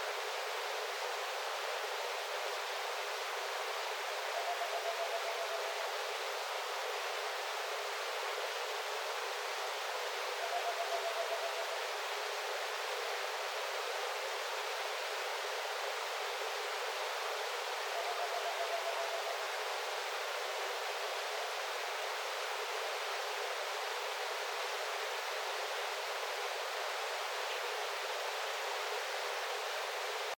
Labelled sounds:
White-throated Screech Owl (Megascops albogularis)
- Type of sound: song